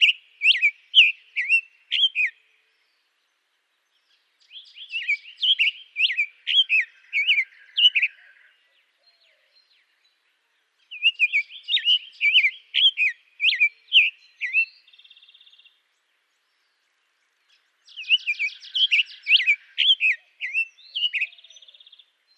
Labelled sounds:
Summer Tanager (Piranga rubra)
- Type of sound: song